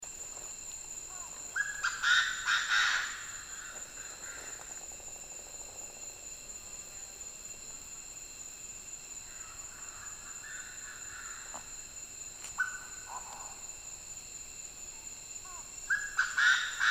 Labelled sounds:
Chinese Francolin (Francolinus pintadeanus)
- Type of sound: song
- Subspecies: phayrei
- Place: Sangkrous Preychheu Community Forest, Cambodia
- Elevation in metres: 60
- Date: 2010-11-12 18:33